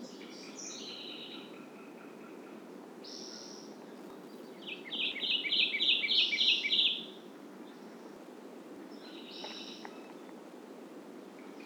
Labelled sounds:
Kentucky Warbler (Geothlypis formosa)
- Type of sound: song